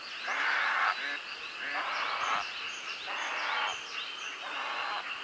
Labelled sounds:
Grey Heron (Ardea cinerea)
- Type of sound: call
- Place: Gunsan, Jeollabuk-do, South Korea
- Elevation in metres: 0
- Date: 2021-06-11 06:30